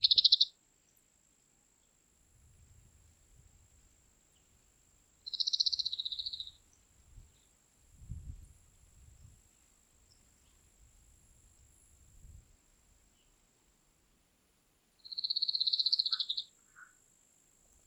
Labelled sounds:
Eastern Meadowlark (Sturnella magna)
- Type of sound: call, flight call
- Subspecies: hippocrepis
- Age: adult
- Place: El Rosario town, Puerto Esperanza, Viñales, Pinar del Río, Cuba
- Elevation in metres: 20
- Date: 2021-03-17 19:20
- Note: tree birds, a pair calling and them anothe bird came calling while fliying low, in tussocks grass, open area